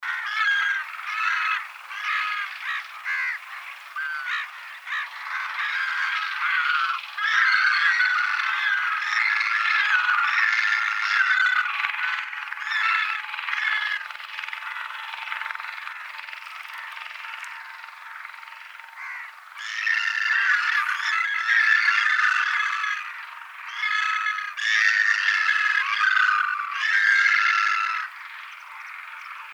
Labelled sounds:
Red-naped Ibis (Pseudibis papillosa)
- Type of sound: flight call
- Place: Modhva Beach, Gujarat, India
- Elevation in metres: 0
- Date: 2014-01-22 16:41
- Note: Group of about 15 birds in flight near the estuary of a small river